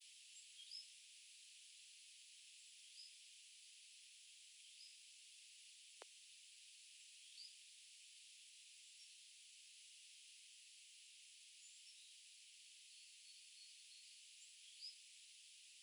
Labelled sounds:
Great Tit (Parus major)
- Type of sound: call
- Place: Siebentischwald, Augsburg, Bavarian Swabia, Bavaria, Germany
- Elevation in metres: 500
- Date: 2015-01-22 12:00
- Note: -- I am not 100% shure if it is 'call' in mixed forest - sound was trapped - For all improvement suggestions of this Bird I would be obliged!